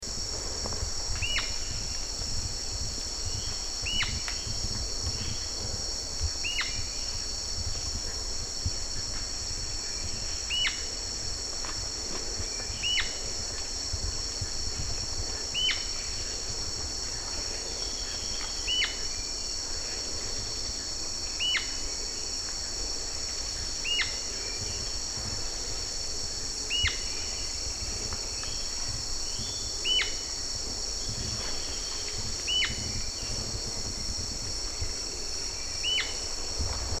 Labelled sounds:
Amazonian Royal Flycatcher (Onychorhynchus coronatus)
- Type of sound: song
- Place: Itaituba, Para, Brazil
- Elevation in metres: 150
- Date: 2013-08-20 10:00